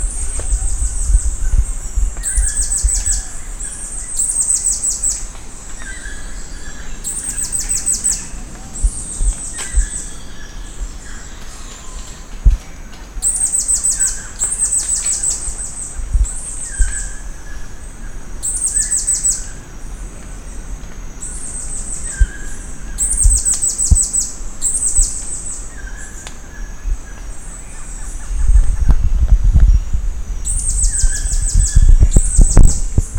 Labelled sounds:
Blue-throated Sapphire (Chlorestes eliciae)
- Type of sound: song